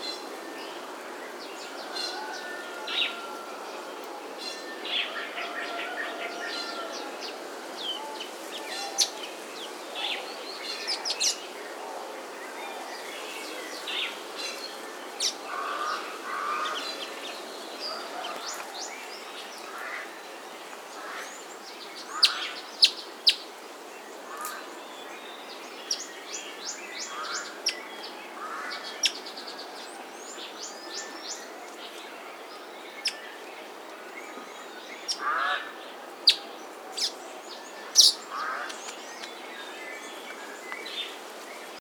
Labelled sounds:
Southern Masked Weaver (Ploceus velatus)